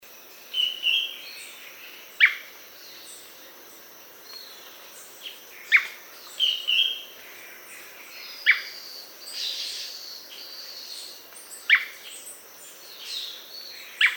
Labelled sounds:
Blue Manakin (Chiroxiphia caudata)
- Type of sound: call
- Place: Ubatuba, SP. Folha Seca, Brazil
- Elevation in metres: 10
- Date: 2007-04-01 07:52